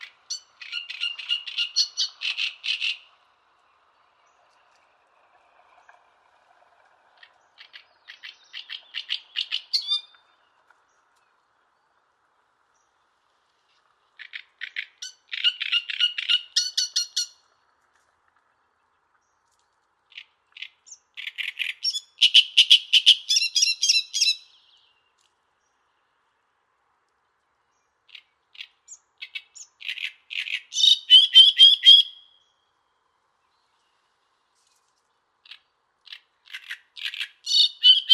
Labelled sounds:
Great Reed Warbler (Acrocephalus arundinaceus)
- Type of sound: song